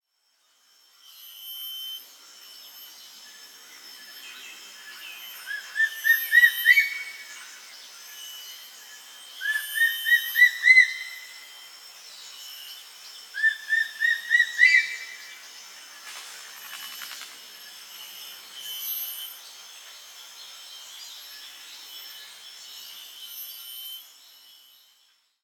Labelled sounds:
Changeable Hawk-Eagle (Nisaetus cirrhatus)
- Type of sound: song
- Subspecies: limnaeetus
- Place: Tanjung Tuan (Cape Richado), Negri Sembilan, Malaysia
- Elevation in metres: 50
- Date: 2024-03-10 09:00